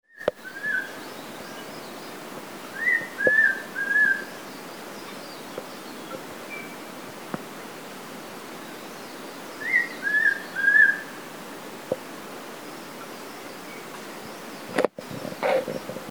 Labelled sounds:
Chestnut-hooded Laughingthrush (Pterorhinus treacheri)
- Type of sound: call
- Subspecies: treacheri
- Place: Mount Kinabalu, Mesilau Sector, Sabah, Borneo, Malaysia
- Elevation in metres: 1900
- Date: 2013-06-07 14:30